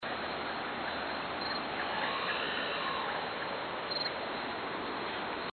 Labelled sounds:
Wattled Guan (Aburria aburri)
- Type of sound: song
- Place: Pava Negra Nature Reserve - Florencia, Caquetá., Colombia
- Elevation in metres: 1400
- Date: 2021-01-25 15:30